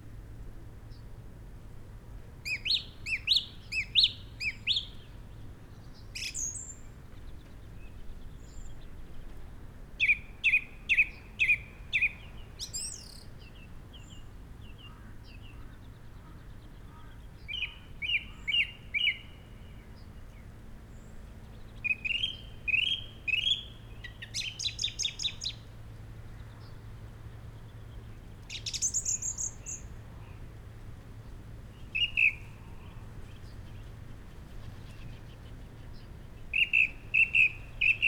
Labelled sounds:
Song Thrush (Turdus philomelos)
- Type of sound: song